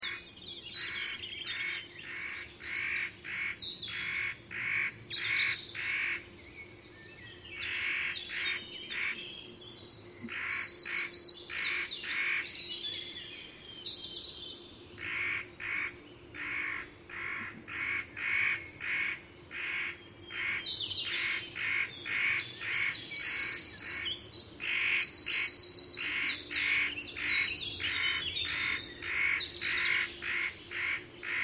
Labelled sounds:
Spotted Nutcracker (Nucifraga caryocatactes)
- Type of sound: call
- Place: Chamrousse, Isère, Auvergne-Rhône-Alpes, France
- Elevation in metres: 1600
- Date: 2019-06-10 06:00